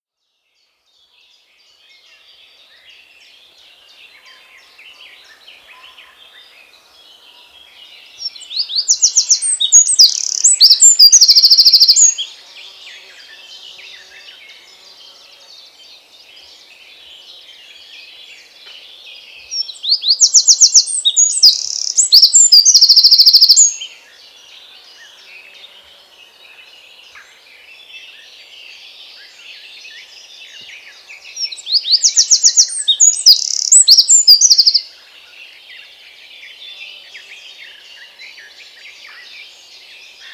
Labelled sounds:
Eurasian Wren (Troglodytes troglodytes)
- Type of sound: song
- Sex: male
- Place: Kruibeke, Oost-Vlaanderen, Vlaanderen, Belgium
- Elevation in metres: 0
- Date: 2020-05-12 08:30